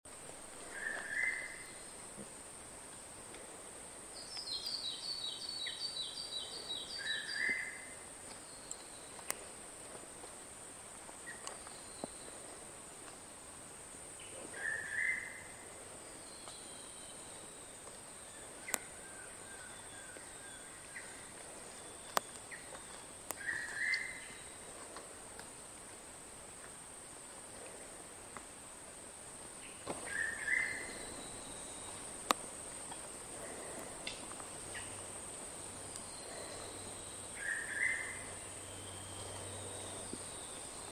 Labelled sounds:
Hooded Pitta (Pitta sordida)
- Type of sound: call
- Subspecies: novaeguineae
- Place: Kwatu Lodge, Ketu River (Elevala River tributary), Western Province, Papua New Guinea
- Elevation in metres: 40
- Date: 2013-08-06 10:00
- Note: Calling well and eventually showed nicely after brief playback. Yellow-belied Longbill call quite early in the cut as well